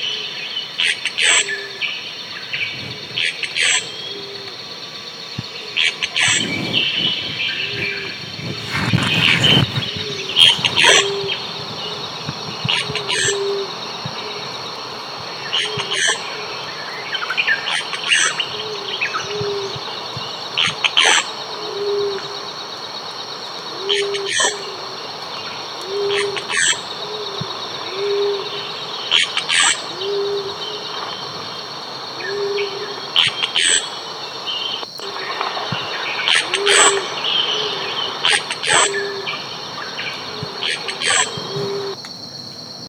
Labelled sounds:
Seram Bush Warbler (Locustella musculus)
- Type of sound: song